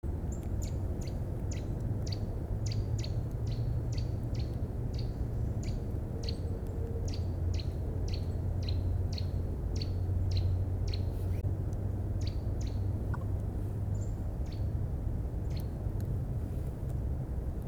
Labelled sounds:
Eurasian Nuthatch (Sitta europaea)
- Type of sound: call
- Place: Cheboksary, gorod Cheboksary, Республика Чувашская - Чувашия, Russian Federation
- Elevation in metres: 190
- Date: 2013-10-31 10:30